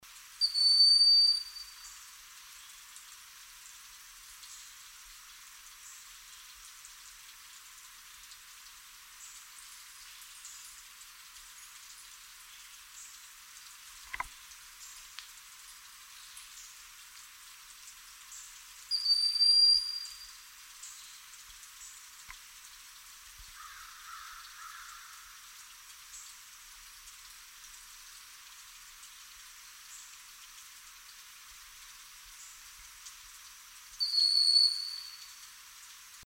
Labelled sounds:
Broad-winged Hawk (Buteo platypterus)
- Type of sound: call
- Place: Stanton, Powell County, Kentucky, United States
- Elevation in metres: 380
- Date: 2015-07-21
- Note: Call repeatedly, for several minutes, from inside the woods, never saw the bird